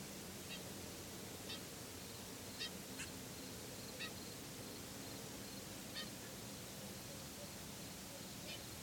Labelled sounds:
Trumpeter Finch (Bucanetes githagineus)
- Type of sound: flight call, nocturnal flight call
- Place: Province de Boulemane, Fès-Meknès, Morocco
- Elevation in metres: 950
- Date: 2020-05-18 23:30